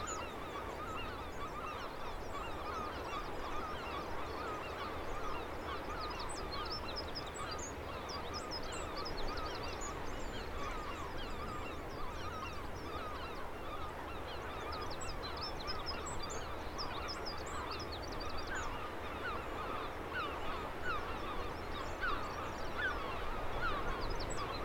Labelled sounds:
European Herring Gull (Larus argentatus)